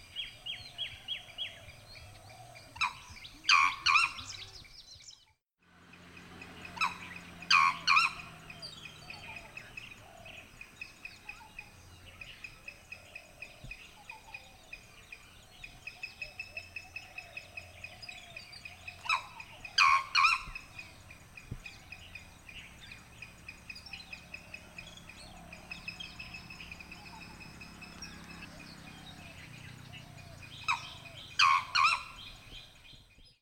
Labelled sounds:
Sri Lanka Junglefowl (Gallus lafayettii)
- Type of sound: call
- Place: North of Owl's Nest, Udawalawa, Ratnapura, Sabaragamuwa Province, Sri Lanka
- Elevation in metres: 100
- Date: 2018-12-19 07:00
- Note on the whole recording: Calls from a bird on the ground in dense shrubbery; not seen. Two cuts of same bird, with second shortened to remove distracting road noise